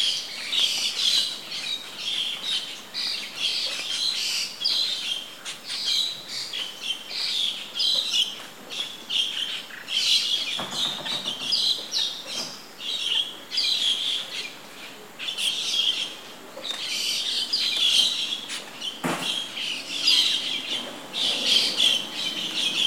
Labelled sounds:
Asian Glossy Starling (Aplonis panayensis)
- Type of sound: call